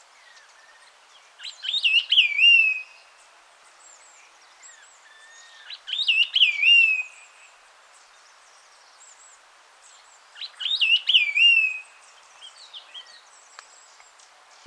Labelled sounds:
Black-faced Laughingthrush (Trochalopteron affine)